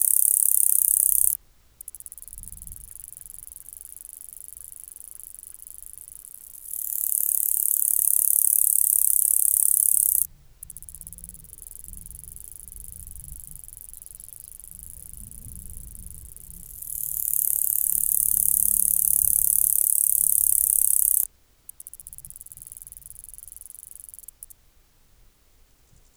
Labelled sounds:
Heath Bushcricket (Gampsocleis glabra)
- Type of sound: calling song